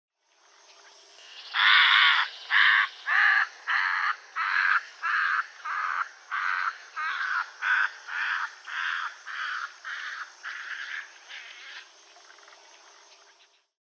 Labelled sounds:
Little Blue Heron (Egretta caerulea)
- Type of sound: flight call
- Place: Viera Wetlands, Florida, United States
- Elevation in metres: 10
- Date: 2013-07-29 08:53
- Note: flying over marsh